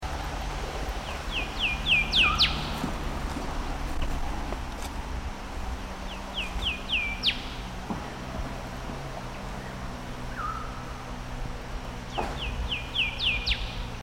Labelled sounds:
Black-headed Whistler (Pachycephala monacha)
- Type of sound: song
- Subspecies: lugubris
- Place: Boana, Morobe Province, Papua New Guinea
- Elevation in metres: 890
- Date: 1996-08-17 10:11
- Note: Reference: NG6-7: 10:50-11:10